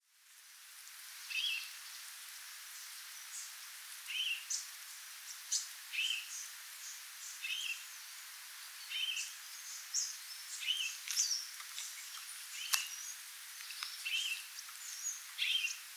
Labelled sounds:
Large Cuckooshrike (Coracina macei)
- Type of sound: call
- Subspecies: siamensis
- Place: Doi Pha Hom Pok National Park (near Pong Nam Ron), Fang District, Chiang Mai, Thailand
- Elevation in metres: 1600
- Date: 2021-12-24 09:30